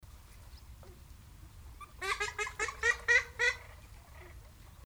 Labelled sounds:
Western Swamphen (Porphyrio porphyrio)
- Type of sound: call
- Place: Paraje Natural Brazo del Este del Guadalquivir, Spain
- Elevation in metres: 0
- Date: 2017-12-21